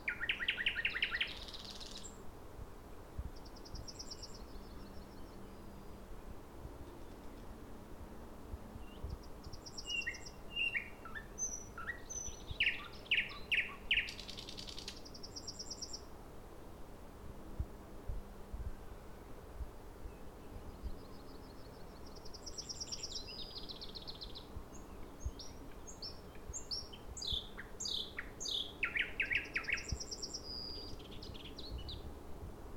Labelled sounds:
Thrush Nightingale (Luscinia luscinia)
- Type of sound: song